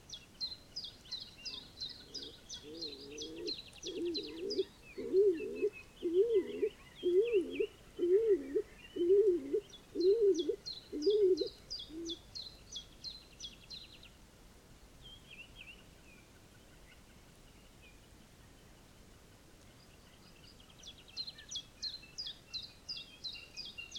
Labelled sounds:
Stock Dove (Columba oenas)
- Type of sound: song